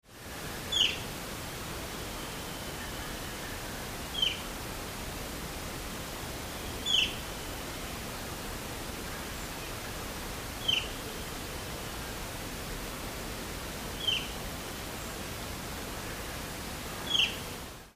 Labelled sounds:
Boat-billed Flycatcher (Megarynchus pitangua)
- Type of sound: call
- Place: Lamanai Outpost Lodge, Belize
- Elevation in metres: 20
- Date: 2011-04-01